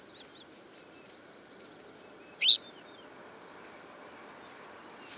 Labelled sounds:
Richard's Pipit (Anthus richardi)
- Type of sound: call, flight call
- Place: Slyudyansky District, Irkutskaya oblast', Russian Federation
- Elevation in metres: 460
- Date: 2019-06-19 06:00